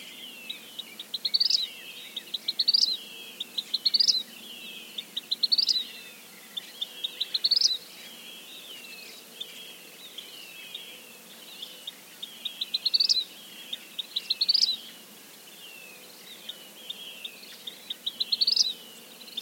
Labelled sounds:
Vermilion Flycatcher (Pyrocephalus obscurus)
- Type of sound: song